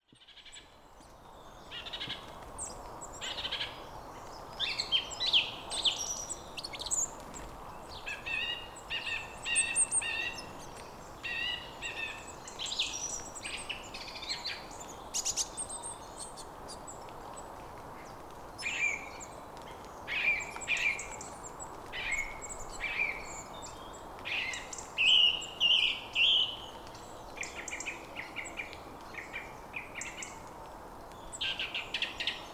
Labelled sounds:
Song Thrush (Turdus philomelos)
- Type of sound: song
- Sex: male
- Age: adult
- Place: Oxford Island, Lough Neagh, Co. Armagh, Northern Ireland, United Kingdom
- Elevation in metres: 10
- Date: 2021-12-26 09:00
- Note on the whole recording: Single bird singing strongly after dawn in loughside woodland in very still morning, after much wind and rain for several days. Various tits in cut as well, but uncertain if Blue or Great